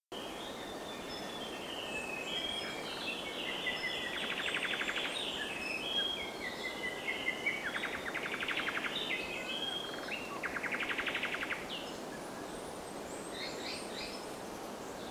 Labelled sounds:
Sepia-brown Wren (Cinnycerthia olivascens)
- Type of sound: song
- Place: Huila, San Agustín, Reserva Los Yalcones, El Palmar. Interfluvio Quebrada El Palmar - Rio Balseros, Colombia
- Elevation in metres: 2500
- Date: 2005-08-14